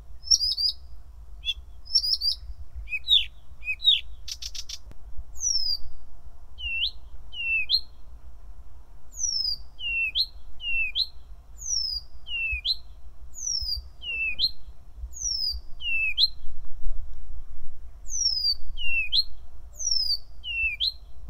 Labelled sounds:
Blyth's Reed Warbler (Acrocephalus dumetorum)